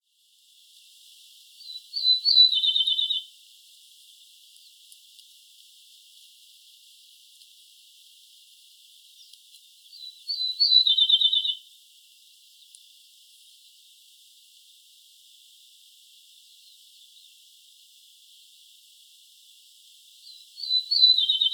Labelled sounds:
Ortolan Bunting (Emberiza hortulana)
- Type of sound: song
- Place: Künsche, Lüchow-Dannenberg, Lower Saxony, Germany
- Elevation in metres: 10
- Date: 2013-06-20 16:52
- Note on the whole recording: In a tree row in farmland